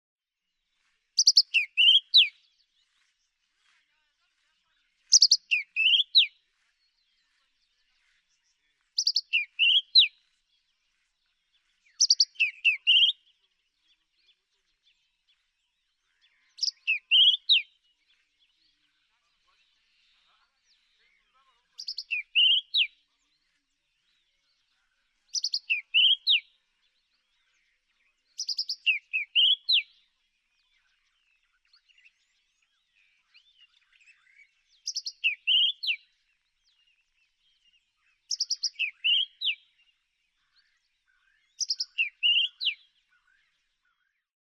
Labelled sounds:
White-browed Scrub Robin (Cercotrichas leucophrys)
- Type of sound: song
- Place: Lake Mburo National Park, Kiruhura, Western Region, Uganda
- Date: 2022-07-01 07:00